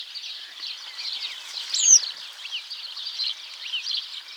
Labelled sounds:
Red-throated Pipit (Anthus cervinus)
- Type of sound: flight call
- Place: Ersa, Haute-Corse, Corsica, France
- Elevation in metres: 0
- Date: 2019-04-15 07:00